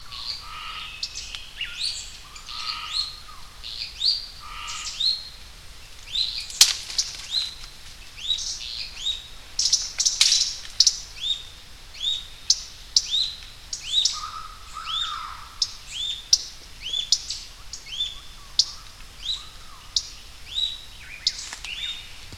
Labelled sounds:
Olivaceous Woodcreeper (Sittasomus griseicapillus)
- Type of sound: ID certainty 90%. (Archiv. tape 332 side A track 10 seq. A)
- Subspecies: sylviellus
- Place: Intervales National Park, Sao Paulo, Brazil
- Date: 2004-08-06 09:30
- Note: ID certainty 90%. (Archiv. tape 332 side A track 10 seq. A)